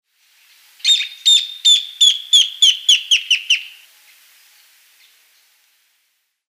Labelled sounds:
Greater Thornbird (Phacellodomus ruber)
- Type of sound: song
- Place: Argentina PN Predelta, Entre Rios, Argentina